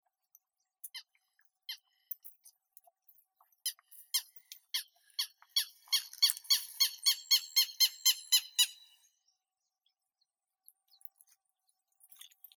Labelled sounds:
Southern Lapwing (Vanellus chilensis)
- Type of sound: alarm call
- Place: Finca San Jorge, Morelia/Caquetá, Colombia
- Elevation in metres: 240
- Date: 2020-04-17 13:00